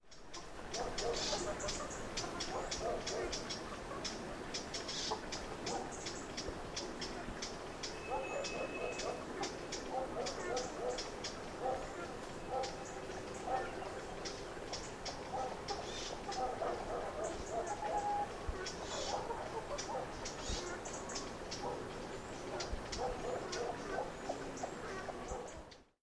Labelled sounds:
Eurasian Blackcap (Sylvia atricapilla)
- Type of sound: call
- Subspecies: heineken
- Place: São Vicente, Madeira, Madeira, Portugal
- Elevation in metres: 320
- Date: 2016-09-30 17:00